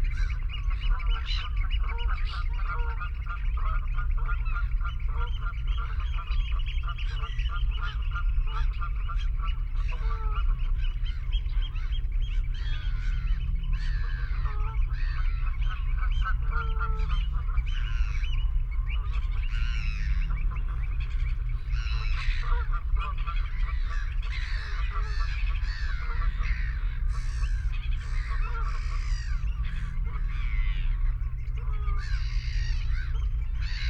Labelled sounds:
Black-headed Gull (Chroicocephalus ridibundus)
- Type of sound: call